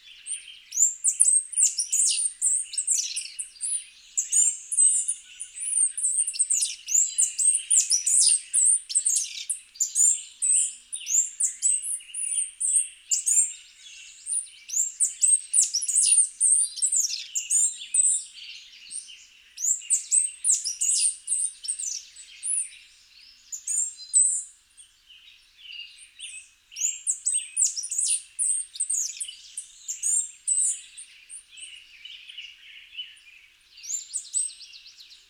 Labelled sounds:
Green-striped Brushfinch (Arremon virenticeps)
- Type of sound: song